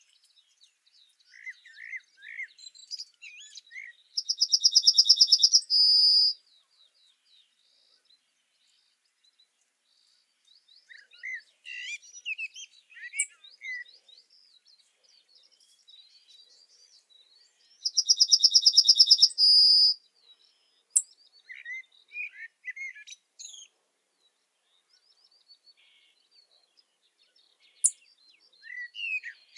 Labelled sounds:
Yellowhammer (Emberiza citrinella)
- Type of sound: song